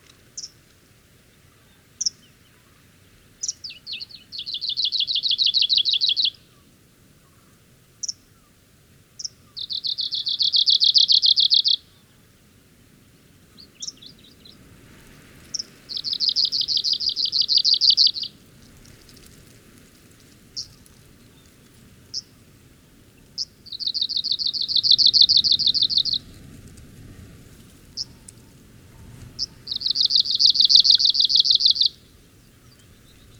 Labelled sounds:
Arctic Warbler (Phylloscopus borealis)
- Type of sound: song